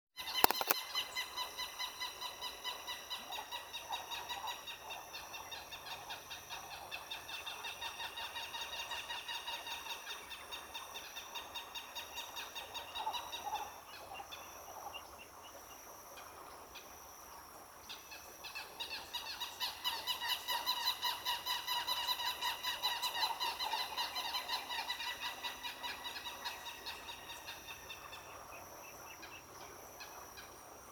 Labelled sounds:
Southern Lapwing (Vanellus chilensis)
- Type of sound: call
- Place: Acacías, Meta, Colombia
- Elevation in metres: 550
- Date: 2019-11-13 08:30